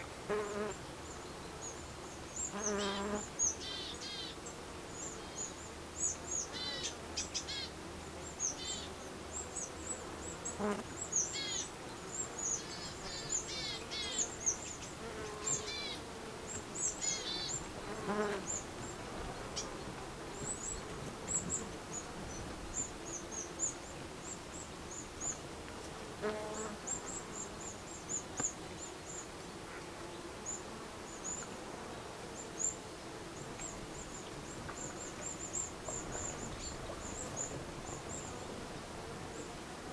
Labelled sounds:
Willow Tit (Poecile montanus)